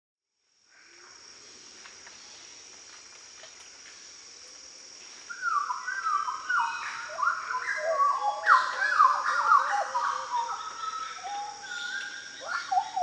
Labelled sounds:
Hooded Butcherbird (Cracticus cassicus)
- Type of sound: song
- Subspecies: cassicus
- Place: near Malagufuk, Klasow Valley, Sorong, Papua Barat, Indonesia
- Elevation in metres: 100
- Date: 2019-08-19 16:00